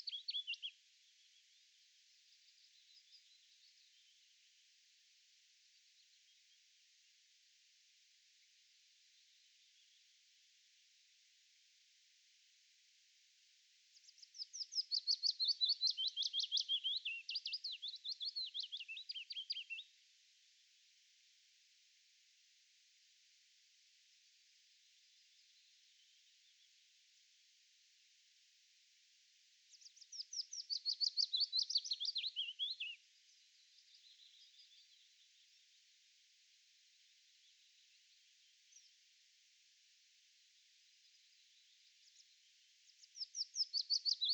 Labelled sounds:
Willow Warbler (Phylloscopus trochilus)
- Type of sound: song